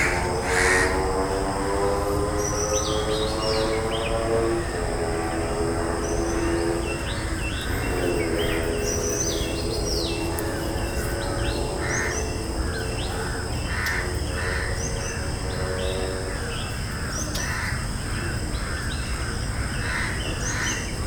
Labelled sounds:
Indian Black-lored Tit (Machlolophus aplonotus)